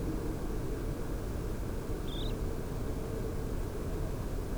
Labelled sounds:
Least Sandpiper (Calidris minutilla)
- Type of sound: nocturnal flight call
- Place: Township Of Cavan Monaghan (near Millbrook), Peterborough County, Ontario, Canada
- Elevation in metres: 260
- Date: 2023-05-19 03:00
- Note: Millbrook NFC Station, 245 ms